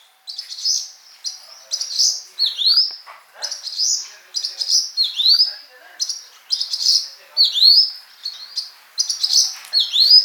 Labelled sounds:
Wire-tailed Swallow (Hirundo smithii)
- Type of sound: call
- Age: adult
- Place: Kachchh (near Pay), Gujarat, India
- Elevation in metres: 30
- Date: 2023-02-05 06:00
- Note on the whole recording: Interesting recording of a group of about 20 pairs nesting under roof of two-storey guesthouse. Recording made in the dark about one hour prior to sunrise while group were calling from their nests